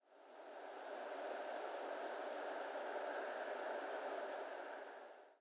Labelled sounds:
Song Thrush (Turdus philomelos)
- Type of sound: flight call, nocturnal flight call
- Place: Tychy Hetmańska (near Tychy), Tychy, śląskie, Poland
- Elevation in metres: 260
- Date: 2020-04-03 04:27